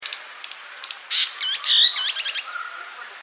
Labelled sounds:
White-bellied Tit (Melaniparus albiventris)
- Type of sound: call
- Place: Taita Hills, Chawia Forest, Kenya
- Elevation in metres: 1600
- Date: 2009-06-26